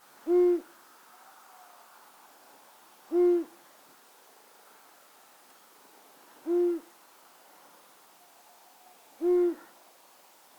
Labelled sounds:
Long-eared Owl (Asio otus)
- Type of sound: song
- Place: Landsberg am Lech (near Hofstetten), Oberbayern, Bayern, Germany
- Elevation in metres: 650
- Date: 2019-03-30 21:08
- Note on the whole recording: cold night, the owl sat in a very little field forest in one of some big spruces (not exactly to locate in which)